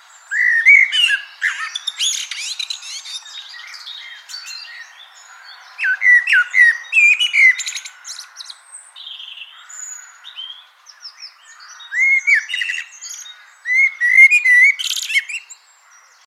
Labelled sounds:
Common Blackbird (Turdus merula)
- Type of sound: song